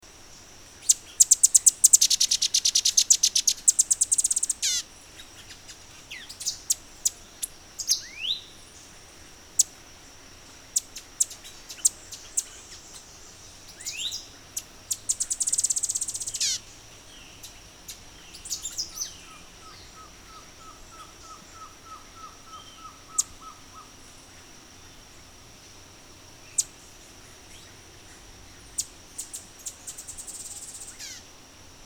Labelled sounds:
Masked Tanager (Stilpnia nigrocincta)
- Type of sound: call
- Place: Mirador de Lumbaqui, Sucumbios, Ecuador
- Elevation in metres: 800
- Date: 2011-07-25 08:40
- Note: natural vocalization; calls from one of a pair that was part of a larger flock, eating berries in a low fruiting tree